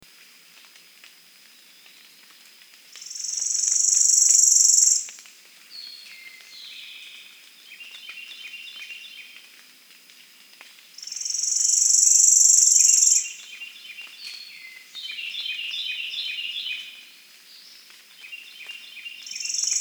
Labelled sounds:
Worm-eating Warbler (Helmitheros vermivorum)
- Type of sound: song
- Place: Timber Crest Rd, Nashville, Brown County, Indiana, United States
- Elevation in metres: 240
- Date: 2017-07-05 07:25